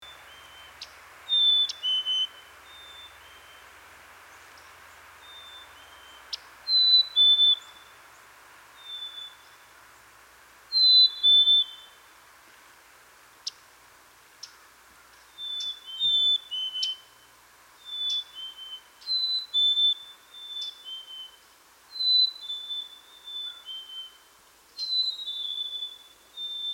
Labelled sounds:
Black-capped Chickadee (Poecile atricapillus)
- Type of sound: call, song
- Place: Lake Bemidji State Park, Beltrami, Minnesota, United States
- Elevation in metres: 420
- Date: 2013-05-05 14:25
- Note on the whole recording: Several birds singing from trees in campground